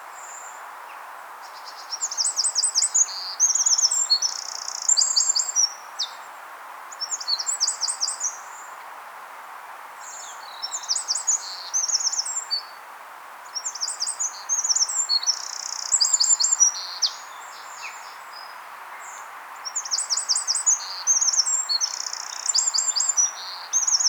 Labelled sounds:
Eurasian Wren (Troglodytes troglodytes)
- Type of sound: song